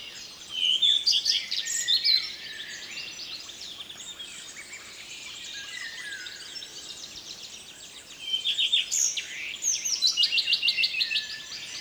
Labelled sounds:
Common Redstart (Phoenicurus phoenicurus)
- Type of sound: song
- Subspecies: phoenicurus
- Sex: male
- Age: adult
- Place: Tiszacsege, Balmazújváros District, Hajdú-Bihar, Hungary
- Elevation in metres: 90
- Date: 2012-05-09 06:00
- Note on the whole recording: Not modified. Near the ferry by the river Tisza. The Common Redstart imitated Willow Warbler, Lesser Whitethroat and Great Tit